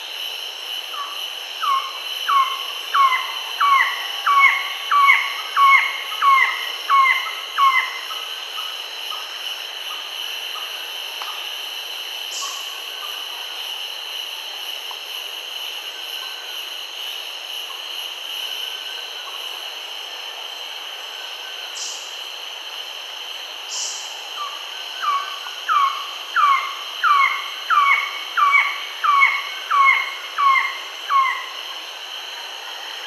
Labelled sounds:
Red-naped Trogon (Harpactes kasumba)
- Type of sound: song